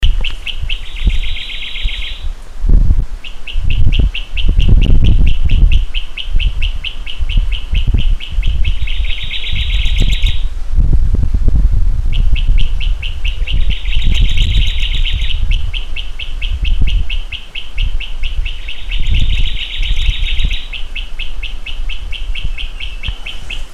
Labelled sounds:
Grey Apalis (Apalis cinerea)
- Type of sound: song
- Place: Ussoke (near Kanjonde), Londuimbali, Huambo Province, Angola
- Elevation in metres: 2200
- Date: 2023-08-13 10:30